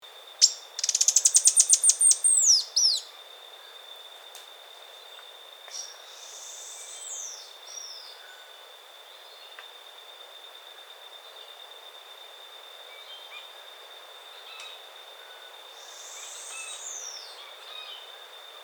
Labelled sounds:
Pacific Tuftedcheek (Pseudocolaptes johnsoni)
- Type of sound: call, song
- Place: Road to San Jose del Palmar, Serrania de las Paraguas, Choco, Colombia
- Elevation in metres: 1620
- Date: 2008-07-31 10:20
- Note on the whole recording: call and song in response to playback of XC 22179; both members of a pair singing here